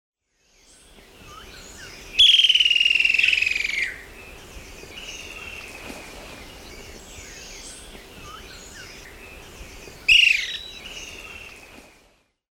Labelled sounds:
Streak-headed Woodcreeper (Lepidocolaptes souleyetii)
- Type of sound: call, song
- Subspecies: souleyetii
- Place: Loja: Macará-Zapotillo road, Ecuador
- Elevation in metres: 600